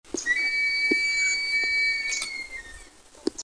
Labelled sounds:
Great Black Hawk (Buteogallus urubitinga)
- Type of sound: call
- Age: adult
- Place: Segunda Ampliación del Ojo de Agua, Gómez Farías, Tamaulipas, Mexico
- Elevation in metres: 90
- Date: 2023-04-15 11:24